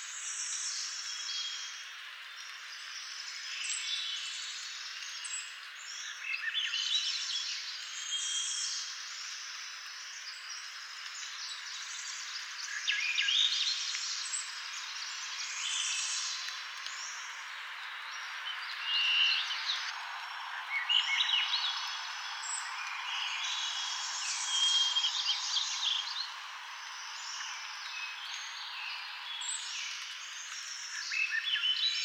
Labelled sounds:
Swainson's Thrush (Catharus ustulatus)